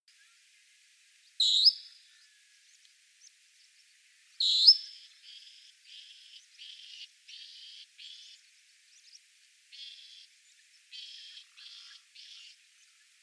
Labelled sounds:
Iberian Grey Shrike (Lanius meridionalis)
- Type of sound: call, song
- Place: Vitrolles, Bouches-du-Rhône, Provence-Alpes-Côte d'Azur, France
- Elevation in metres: 120
- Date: 2018-12-01 16:30